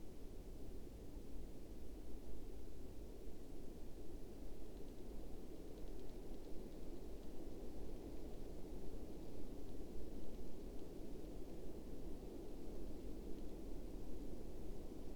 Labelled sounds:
Great Grey Owl (Strix nebulosa)
- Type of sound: song